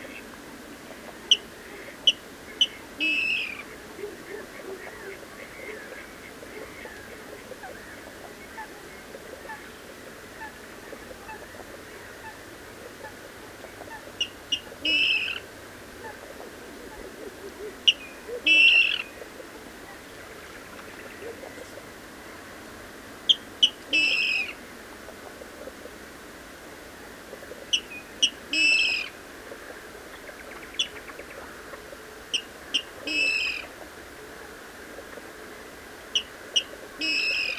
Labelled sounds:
Water Rail (Rallus aquaticus)
- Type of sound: song